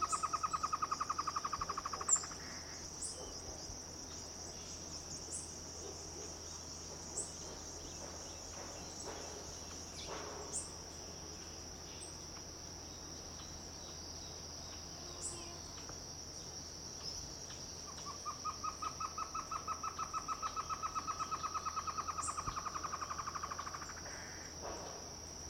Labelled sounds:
Great Antshrike (Taraba major)
- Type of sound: song